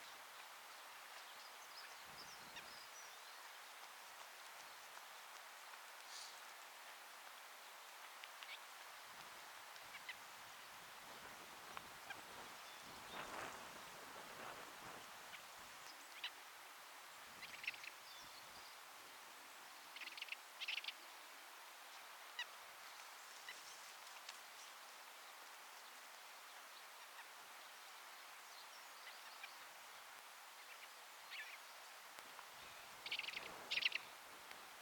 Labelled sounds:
Black-tailed Godwit (Limosa limosa)
- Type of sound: call